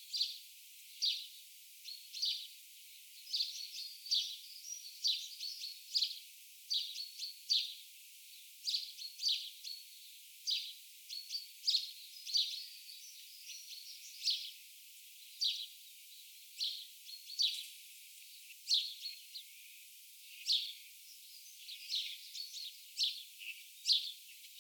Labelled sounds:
House Sparrow (Passer domesticus)
- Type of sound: call